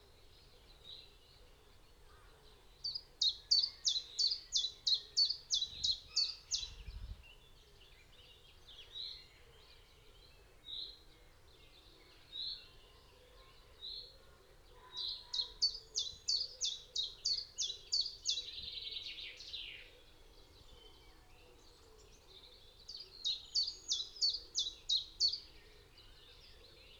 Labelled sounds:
Common Chiffchaff (Phylloscopus collybita)
- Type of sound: song
- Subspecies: collybita
- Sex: male
- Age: adult
- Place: Ryedale District (near West Lutton), North Yorkshire, England, United Kingdom
- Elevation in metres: 100
- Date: 2021-05-03 06:08
- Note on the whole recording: Chiffchaff song ... pre-amped mini jack mics on tripod to Olympus LS 14 ... unattended extended recording ... time edited ... background noise